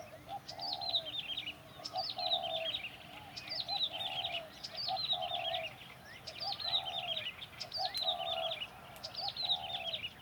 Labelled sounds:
Yellow-bellied Prinia (Prinia flaviventris)
- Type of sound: song
- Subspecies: sonitans
- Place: Shuanglihu Wetland, Taiwan
- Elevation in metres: 0
- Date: 2018-04-29 07:18
- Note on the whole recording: Typical song